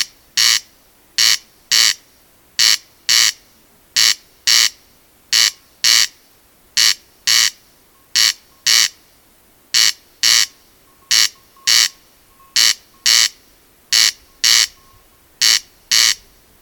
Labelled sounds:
Corn Crake (Crex crex)
- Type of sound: song